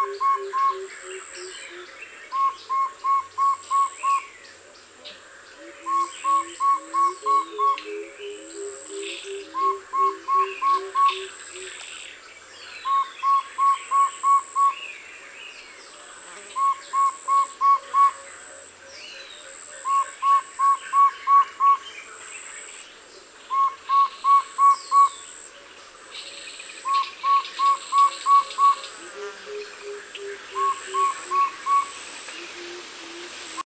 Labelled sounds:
White-spotted Flufftail (Sarothrura pulchra)
- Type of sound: song